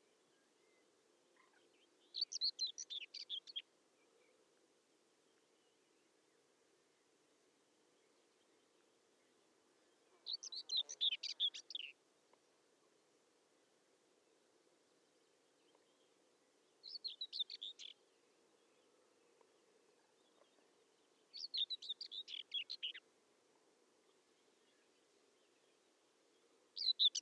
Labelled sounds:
Common Whitethroat (Curruca communis)